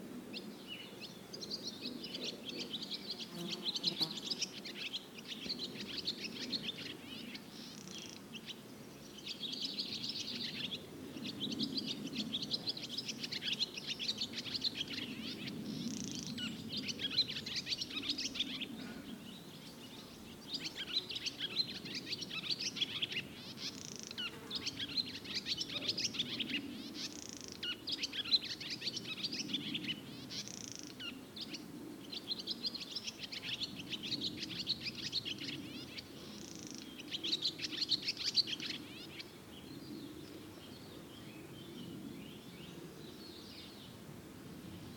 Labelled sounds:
Barn Swallow (Hirundo rustica)
- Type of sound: call, song
- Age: adult
- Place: Gmina Krzemieniewo (near Bojanice), leszczyński, Wielkopolskie, Poland
- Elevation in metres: 100
- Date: 2022-05-01 13:10
- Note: Small old orchard in a small village adjacent to big cowshed. Bird singing from a wire. Left recorder Zoom H5+Sennheiser MKE600. No edit